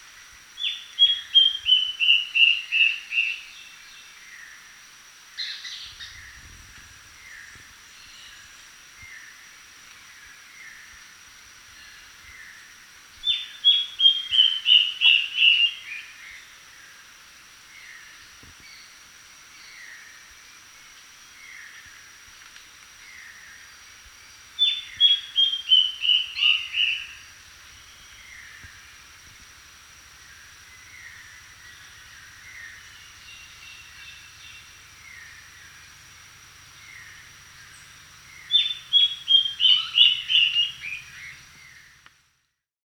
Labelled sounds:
Yellow-browed Antbird (Hypocnemis hypoxantha)